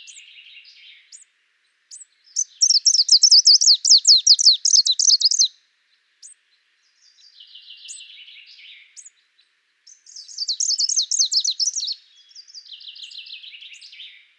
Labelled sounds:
Greenish Warbler (Phylloscopus trochiloides)
- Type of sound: song